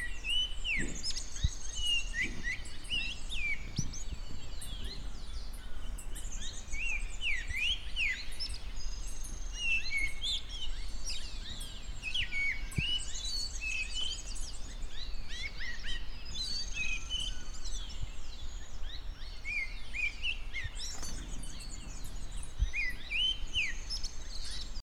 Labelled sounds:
Great Thrush (Turdus fuscater)
- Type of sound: song